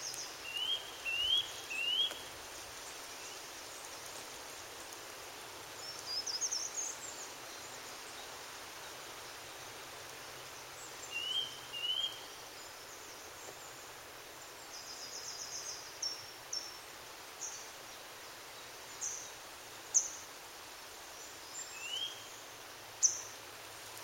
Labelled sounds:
Eurasian Nuthatch (Sitta europaea)
- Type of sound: call